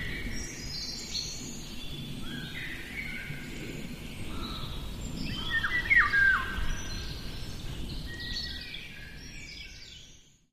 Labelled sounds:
Eurasian Golden Oriole (Oriolus oriolus)
- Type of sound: song